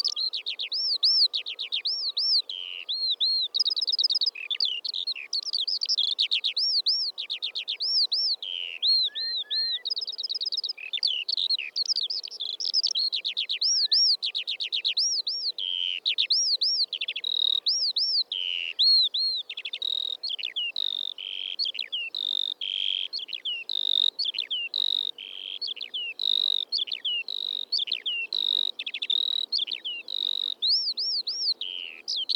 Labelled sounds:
Eurasian Skylark (Alauda arvensis)
- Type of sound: song